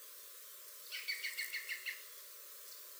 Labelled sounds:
European Green Woodpecker (Picus viridis)
- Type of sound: alarm call
- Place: Bobingen / Schwettinger -in Bayern, Germany
- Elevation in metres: 516
- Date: 2018-07-19